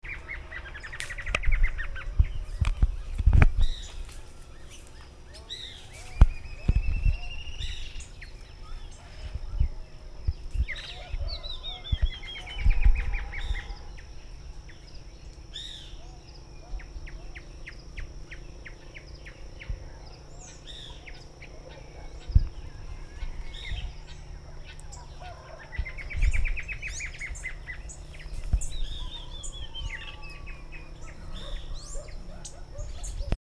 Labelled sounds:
Rufous-tailed Jacamar (Galbula ruficauda)
- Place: Iporá, State of Goiás, Brazil
- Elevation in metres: 650
- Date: 2012-05-24 07:04
- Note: Specimens were recorded in Chácara Nova Jerusalém. I thank Fernanda A. A. Fernandes to the help during fieldwork